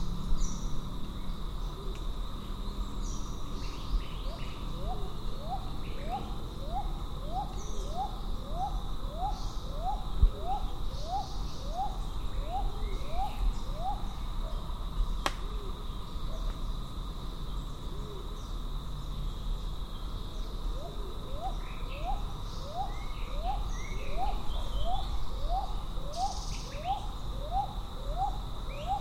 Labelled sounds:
Little Cuckoo-Dove (Macropygia ruficeps)
- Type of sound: song